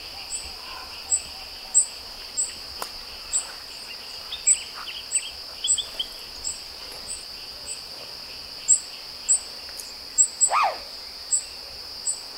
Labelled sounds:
Bannerman's Turaco (Tauraco bannermani)
- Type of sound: alarm call